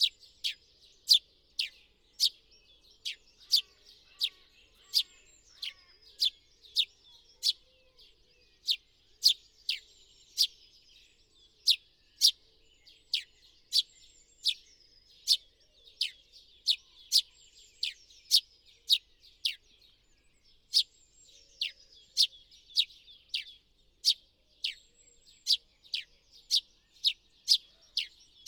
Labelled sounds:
Eurasian Tree Sparrow (Passer montanus)
- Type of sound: call